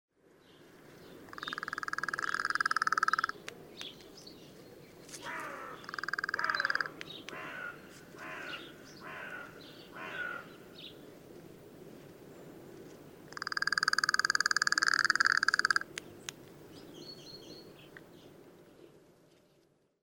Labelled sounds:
Hooded Crow (Corvus cornix)
- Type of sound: call
- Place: Saulkrasti, Latvia
- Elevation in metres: 20
- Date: 2010-02-16 10:34
- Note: Rattling calls from a highly vocal and communal late winter gathering of Hooded Crows